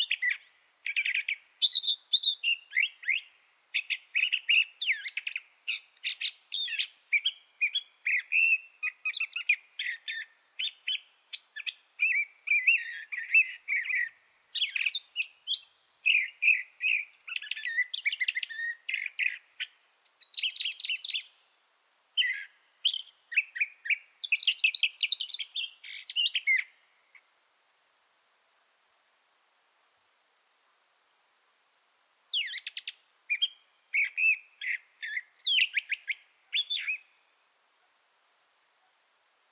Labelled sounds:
Crissal Thrasher (Toxostoma crissale)
- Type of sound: song